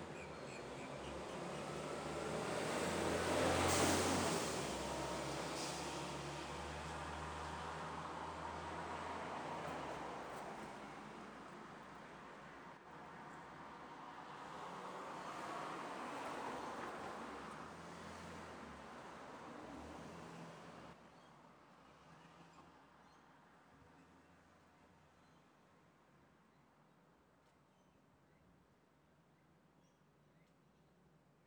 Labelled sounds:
Common Myna (Acridotheres tristis)
- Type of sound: song